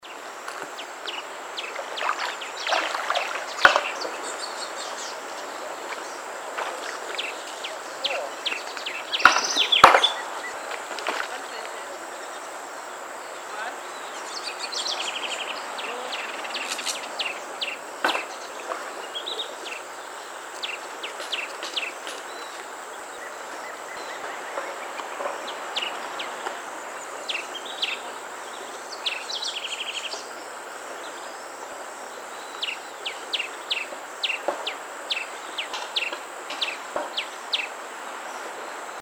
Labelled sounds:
White-lined Tanager (Tachyphonus rufus)
- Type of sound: song
- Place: Weg naar zee, Suriname
- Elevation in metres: 1
- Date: 2011-03-11 08:35
- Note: Natural song from male amid buildings (being constructed, hammering audible). Near grassy marsh edge and mangroves